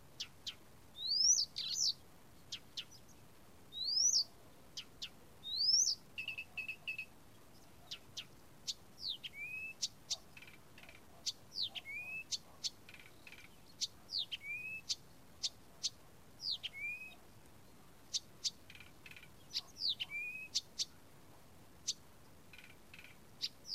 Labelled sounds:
Blyth's Reed Warbler (Acrocephalus dumetorum)
- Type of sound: song